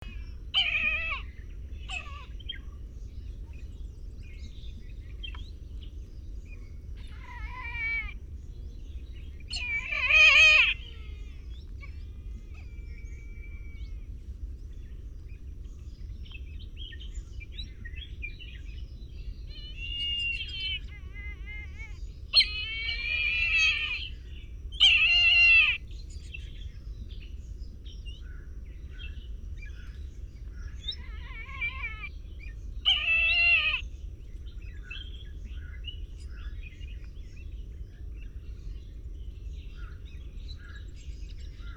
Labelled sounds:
Brahminy Kite (Haliastur indus)
- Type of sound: flight call
- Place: Bardez (near Succorro), North Goa, Goa, India
- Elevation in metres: 20
- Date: 2009-02-07 11:00
- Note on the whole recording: Juveniles circling